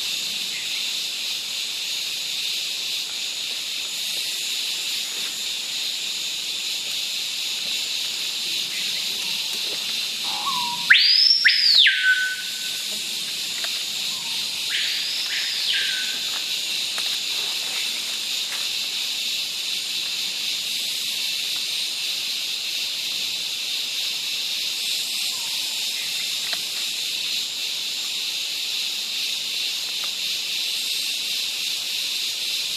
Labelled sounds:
Screaming Piha (Lipaugus vociferans)
- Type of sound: song